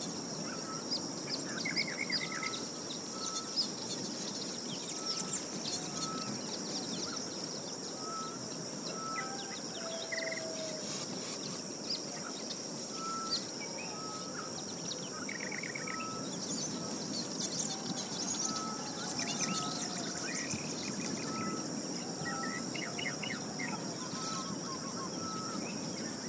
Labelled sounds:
Lesser Swamp Warbler (Acrocephalus gracilirostris)
- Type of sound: call